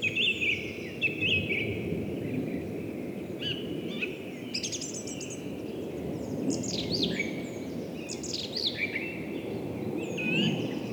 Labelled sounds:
Song Thrush (Turdus philomelos)
- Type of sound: song